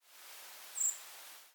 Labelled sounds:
Common Blackbird (Turdus merula)
- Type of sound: flight call
- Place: Genova, Città Metropolitana di Genova, Liguria, Italy
- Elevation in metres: 440
- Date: 2020-12-07 16:43